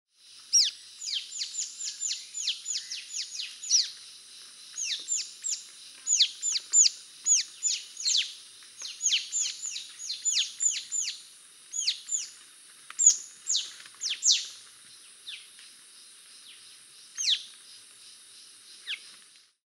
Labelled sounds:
Mountain Bulbul (Ixos mcclellandii)
- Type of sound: call
- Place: Telecom loop. Fraser's Hill (Bukit Fraser), Pahang, Malaysia
- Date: 2014-05-25 08:00